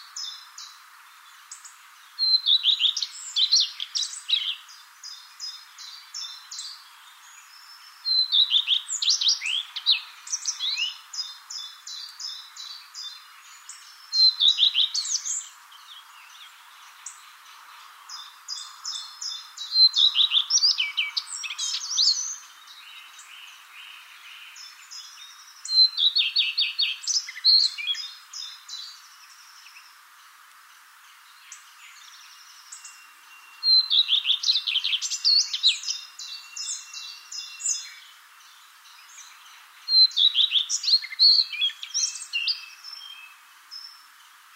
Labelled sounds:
Common Redstart (Phoenicurus phoenicurus)
- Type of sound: song